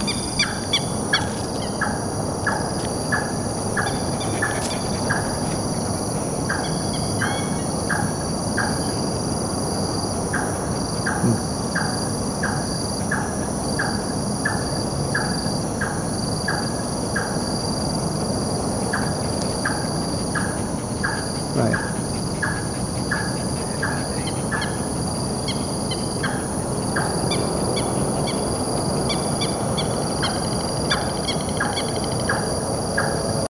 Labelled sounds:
Red-wattled Lapwing (Vanellus indicus)
- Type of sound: call